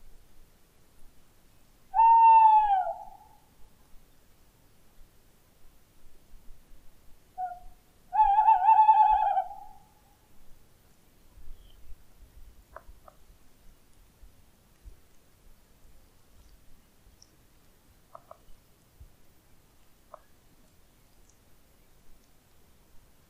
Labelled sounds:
Tawny Owl (Strix aluco)
- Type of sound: song
- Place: Stolowe Mts. National Park (near Kudowa-Zdrój), Kłodzko County, Lower Silesian Voivodeship, Poland
- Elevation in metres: 750
- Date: 2017-02-15 01:00
- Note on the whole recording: only 2 series with 53 s natural break (common and normal in this occasion/ individual)